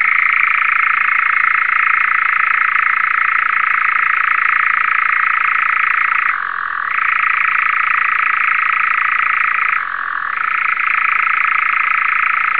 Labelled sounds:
European Nightjar (Caprimulgus europaeus)
- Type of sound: song